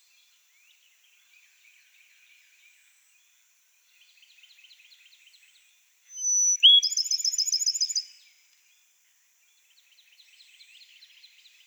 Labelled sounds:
Bachman's Sparrow (Peucaea aestivalis)
- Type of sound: song